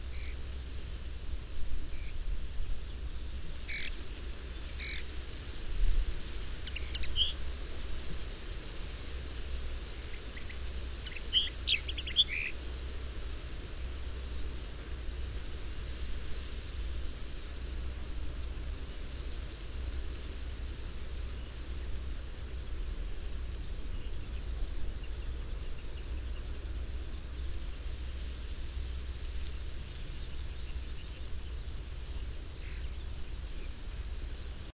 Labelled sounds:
Common Linnet (Linaria cannabina)